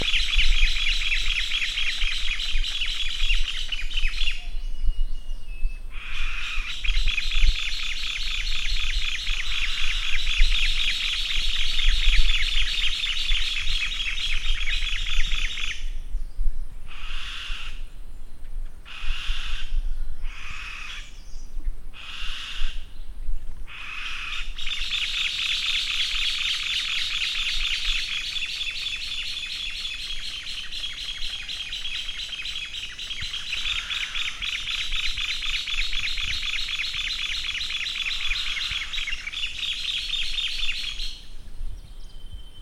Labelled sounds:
Mountain Bamboo Partridge (Bambusicola fytchii)
- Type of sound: call, song
- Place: Doi Pha Hom Pok National Park (near Mae Ai), Mae Ai District, Chiang Mai, Thailand
- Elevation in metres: 1500
- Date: 2013-02-09 11:00